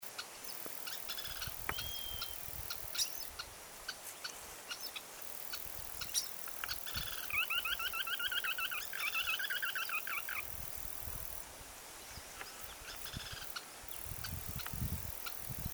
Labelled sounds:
Dark-breasted Spinetail (Synallaxis albigularis)
- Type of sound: call, song
- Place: Finca San Jorge, Morelia/Caquetá, Colombia
- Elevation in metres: 240
- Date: 2021-01-31 11:00